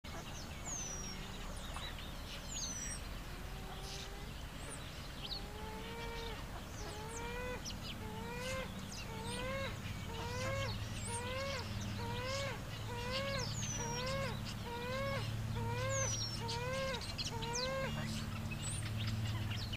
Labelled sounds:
Western Swamphen (Porphyrio porphyrio)
- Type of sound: call
- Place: brazo del este, sevilla, andalucía, Spain
- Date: 2016-07-05
- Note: Tarajal aledaño a una zona inundada con bastante carrizo y vegetación subacuática